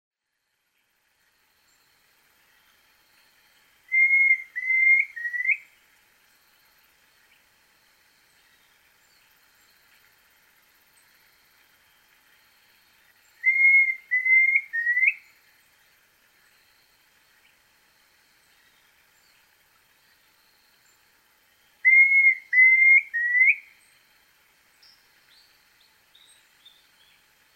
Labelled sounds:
Planalto Tyrannulet (Phyllomyias fasciatus)
- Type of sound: song
- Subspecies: brevirostris
- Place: Itatiaia National Park - Simon Hotel, Brazil
- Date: 2004-02-22